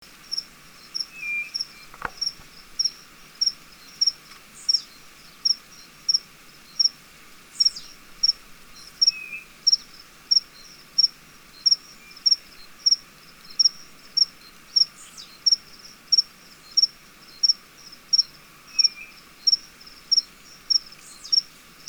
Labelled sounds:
White-bellied Nothura (Nothura boraquira)
- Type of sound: call
- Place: Montanha, Espírito Santo, Brazil
- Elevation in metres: 190
- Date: 2018-02-27 09:00
- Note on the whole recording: FCF2406 - Fonoteca Casa da Floresta